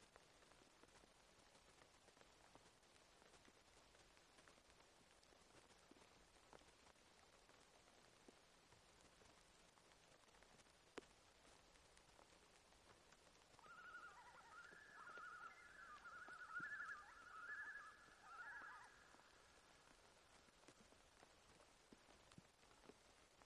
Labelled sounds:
Common Loon (Gavia immer)
- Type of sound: call